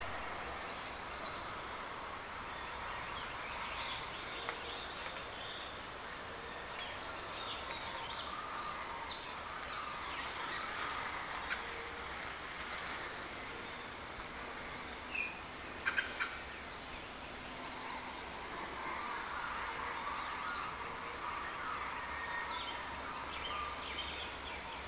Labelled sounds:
Tropical Kingbird (Tyrannus melancholicus)
- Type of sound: song
- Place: La Soledad Tunnel, 20 km NW Barinitas, Barinas, Venezuela
- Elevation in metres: 1600
- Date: 2011-03-02 09:00